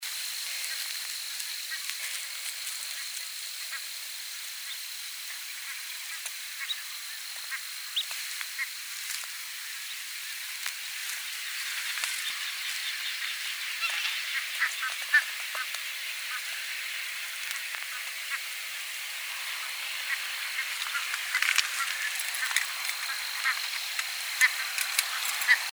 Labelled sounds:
Ross's Goose (Anser rossii)
- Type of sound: flight call
- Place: Welsh, Vermilion Par., LA, United States
- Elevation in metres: 0
- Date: 2014-01-12 16:00
- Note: A pure flock of about 30 Chen rossii flying overhead over harvested rice fields. They then joined a larger group with a few C. caerulescens mixed in, and approached closer... unfortunately, just as a pickup truck was driving up to us (and we parked in the middle of the road) forcing me to cut the recording short just as the birds were most overhead. Some hum due to power line interference